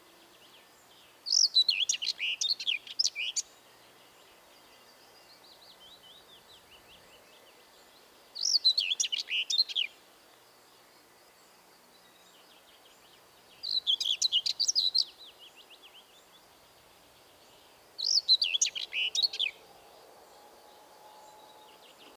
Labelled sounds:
Common Whitethroat (Curruca communis)
- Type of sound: song